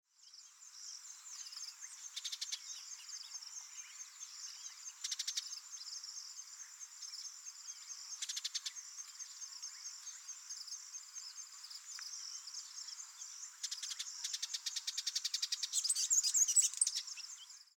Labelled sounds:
Beautiful Sunbird (Cinnyris pulchellus)
- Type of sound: call, song
- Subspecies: melanogastrus
- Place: Ruma National Park, Kenya
- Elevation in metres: 1200
- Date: 2014-11-06 17:20